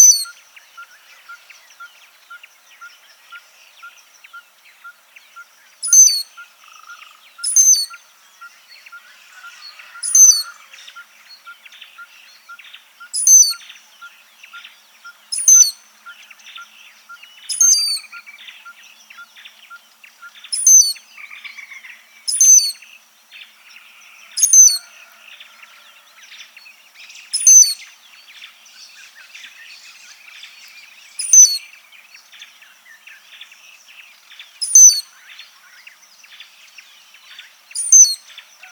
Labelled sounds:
Scaly Chatterer (Argya aylmeri)
- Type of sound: call